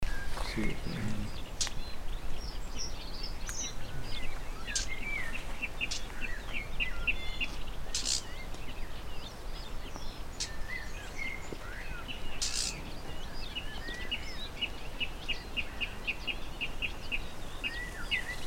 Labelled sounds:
Blyth's Reed Warbler (Acrocephalus dumetorum)
- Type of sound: call
- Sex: male
- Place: Great Britain (near Barton-upon-Humber), North Lincolnshire, England, United Kingdom
- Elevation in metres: 0
- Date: 2020-06-07 12:00
- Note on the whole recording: singing from edge of seedbed and in hedge of hawthorn and wild rose and ash and feeding low down in nettles; mimicking many species including Beeater, Quail, Swallow, Chaffinch and Great Tit